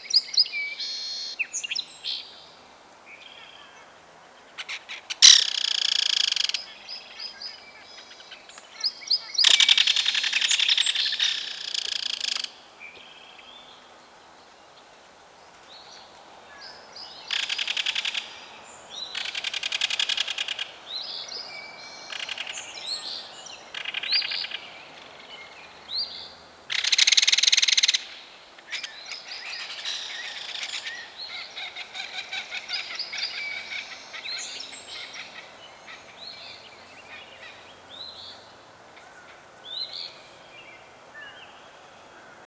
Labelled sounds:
Belted Kingfisher (Megaceryle alcyon)
- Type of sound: call